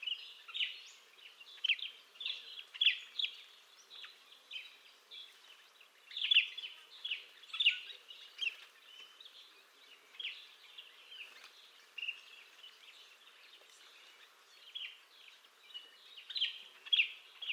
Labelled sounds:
Grey Silky-flycatcher (Ptiliogonys cinereus)
- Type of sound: call